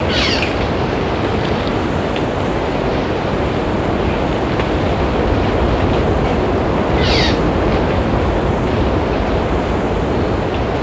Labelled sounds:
Pitcairn Reed Warbler (Acrocephalus vaughani)
- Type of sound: song
- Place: Adamstown, Pitcairn Island, United Kingdom
- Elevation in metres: 100
- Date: 2012-02-18 10:00